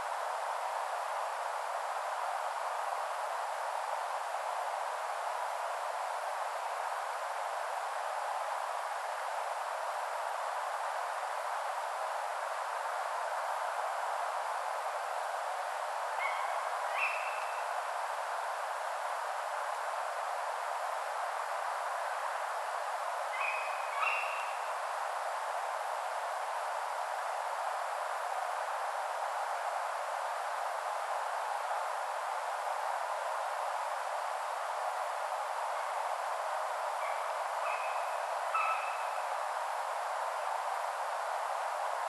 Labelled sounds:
Tawny Owl (Strix aluco)
- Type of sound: call